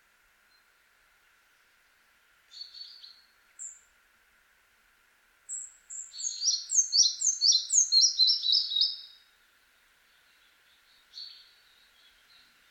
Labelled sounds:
Red-breasted Flycatcher (Ficedula parva)
- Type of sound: song